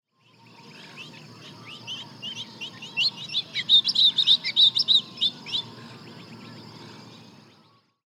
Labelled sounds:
Rufous-throated Honeyeater (Conopophila rufogularis)
- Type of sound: call
- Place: Normanton, Carpentaria Shire, Queensland, Australia
- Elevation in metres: 0
- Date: 2022-02-01 08:30